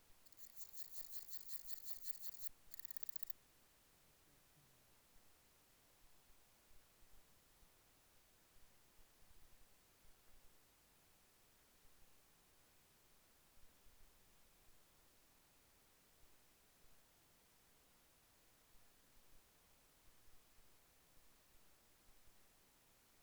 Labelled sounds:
Panaitoliko Greek Bush-cricket (Parnassiana panaetolikon)
- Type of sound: calling song